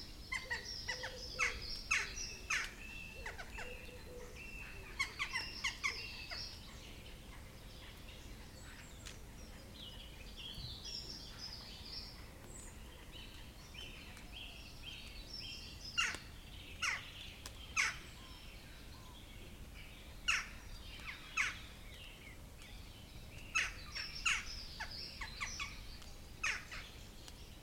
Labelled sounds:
Western Jackdaw (Coloeus monedula)